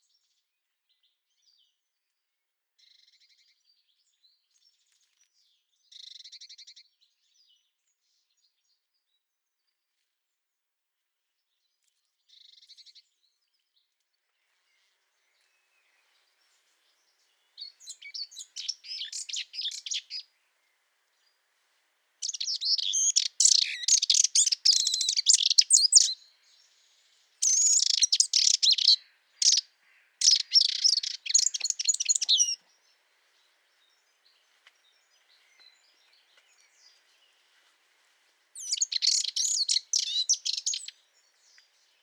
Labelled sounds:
Moltoni's Warbler (Curruca subalpina)